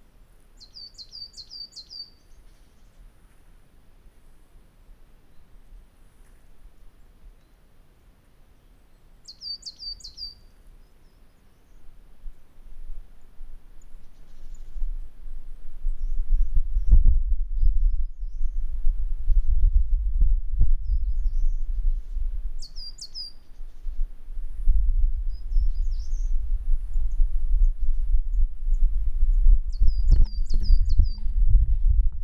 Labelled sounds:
Coal Tit (Periparus ater)
- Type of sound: song